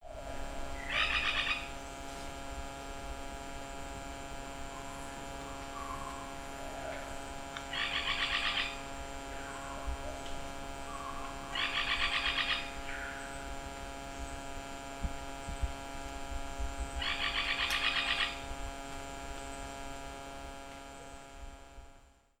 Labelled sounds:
Para Foliage-gleaner (Automolus paraensis)
- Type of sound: song
- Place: Reserva Biologica do Gurupi, Brazil
- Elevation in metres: 190
- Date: 2017-12-09 08:30